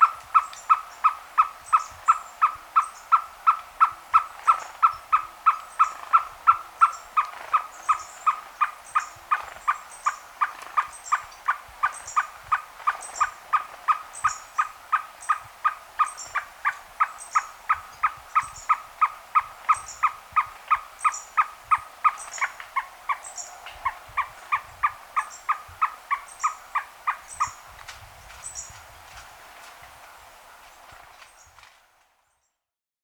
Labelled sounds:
Blackish Tapaculo (Scytalopus latrans)
- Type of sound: song